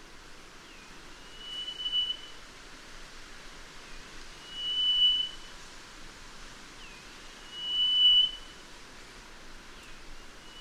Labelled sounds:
Crossley's Vanga (Mystacornis crossleyi)
- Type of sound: song